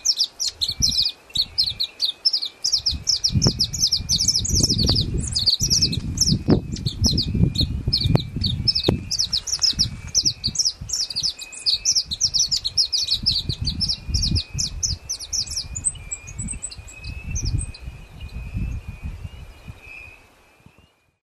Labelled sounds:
Glossy Flowerpiercer (Diglossa lafresnayii)
- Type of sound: song